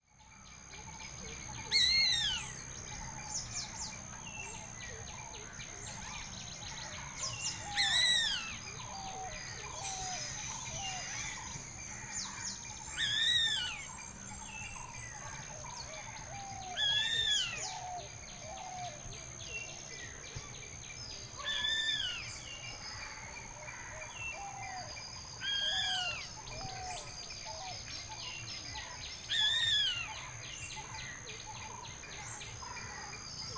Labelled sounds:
Indian Pitta (Pitta brachyura)
- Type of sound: call
- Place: North of Owl's Nest, Udawalawa, Ratnapura, Sabaragamuwa Province, Sri Lanka
- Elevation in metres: 100
- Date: 2018-12-19 08:00
- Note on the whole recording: Bird calling to playback in shady roadside garden. Seen after flying vertically upwards onto open branch under shade; second cut of same bird after it flew down to another dense thicket and continued calling from perch c2 feet up from ground